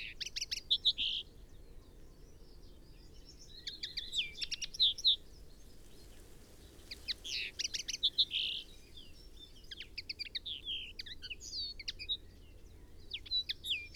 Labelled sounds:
Common Linnet (Linaria cannabina)
- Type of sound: song